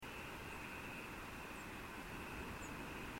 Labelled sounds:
Savannah Sparrow (Passerculus sandwichensis)
- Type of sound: flight call, nocturnal flight call
- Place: United States Caroline New York Nocturnal Flight Call Recording Station, United States
- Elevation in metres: 420
- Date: 2013-04-18 00:00
- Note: These are 3 nocturnal flight call recordings made between midnight and 5 AM